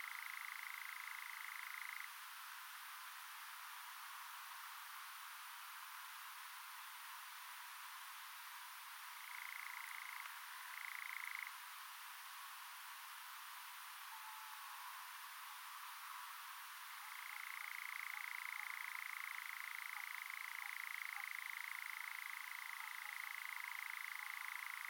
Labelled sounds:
European Nightjar (Caprimulgus europaeus)
- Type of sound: song